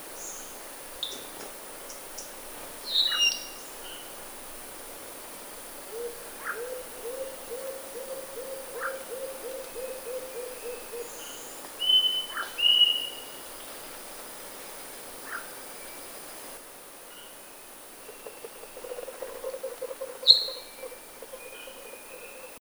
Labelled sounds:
Brown-winged Starling (Aplonis grandis)
- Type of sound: call